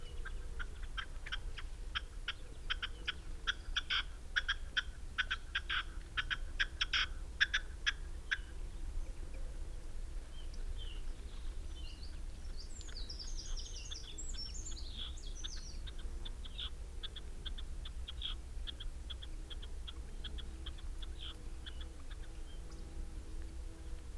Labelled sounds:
Red-legged Partridge (Alectoris rufa)
- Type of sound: call
- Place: Ryedale District (near Helperthorpe), North Yorkshire, England, United Kingdom
- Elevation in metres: 80
- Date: 2011-09-04 07:38
- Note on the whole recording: Red-legged partridge calls ... not filtered ... parabolic